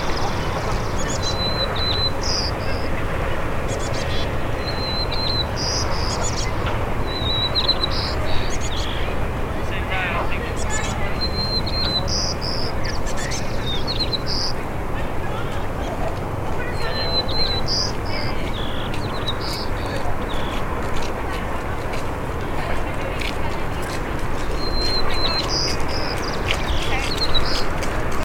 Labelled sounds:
White-crowned Sparrow (Zonotrichia leucophrys)
- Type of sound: song